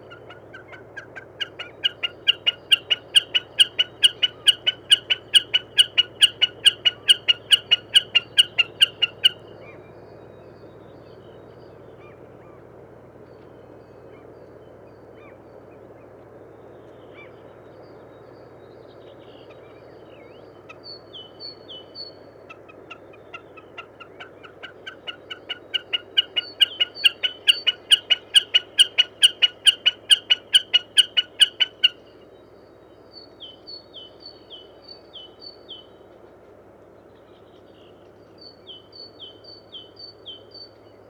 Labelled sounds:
Common Snipe (Gallinago gallinago)